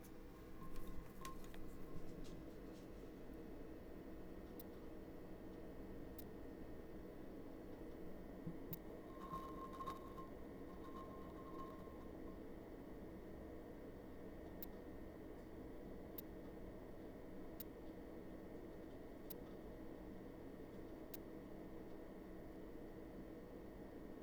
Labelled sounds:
Speckled Bush-cricket (Leptophyes punctatissima)
- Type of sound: calling song
- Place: Ruy Mt., Lomnitsa vill., Bulgaria
- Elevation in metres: 750
- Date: 2009-08-29 15:40